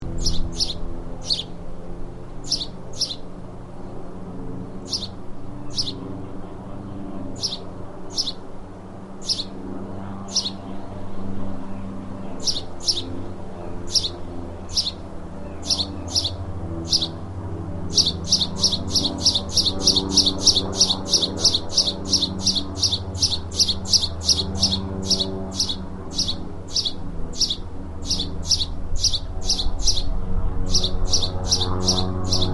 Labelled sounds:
House Sparrow (Passer domesticus)
- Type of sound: song?
- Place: Putah Creek Riparian Area, Davis, Yolo Cty, California, United States
- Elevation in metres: 22
- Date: 2012-06-23 13:18
- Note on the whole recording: solitary male bird guarding nest cavity in Live Oak near creek trail. Notice it getting louder when planes from nearby airport pass by